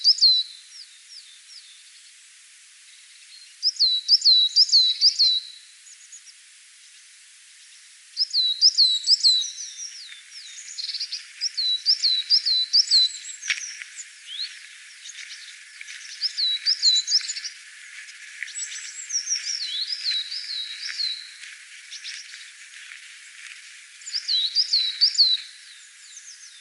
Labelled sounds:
Coal Tit (Periparus ater)
- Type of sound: song